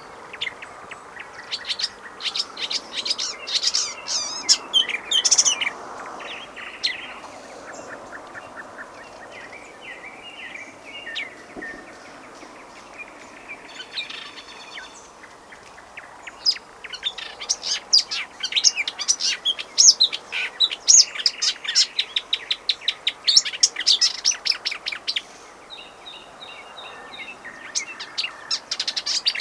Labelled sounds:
Marsh Warbler (Acrocephalus palustris)
- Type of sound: song